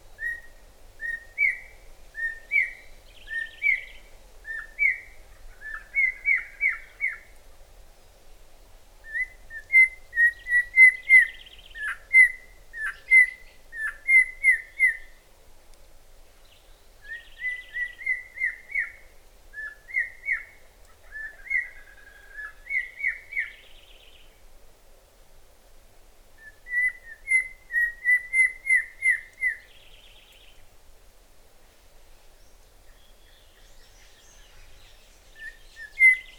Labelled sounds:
White-browed Antpitta (Hylopezus ochroleucus)
- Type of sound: song